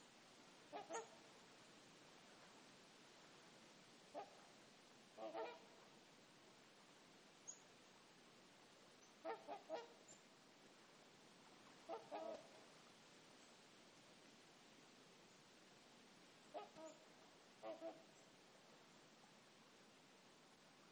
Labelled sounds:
Trumpeter Swan (Cygnus buccinator)
- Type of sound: call